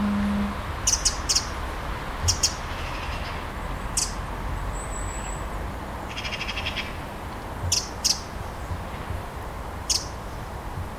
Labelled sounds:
Eurasian Wren (Troglodytes troglodytes)
- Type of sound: call
- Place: Compertrix, Marne, Grand Est, France
- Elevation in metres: 80
- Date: 2018-11-25 16:00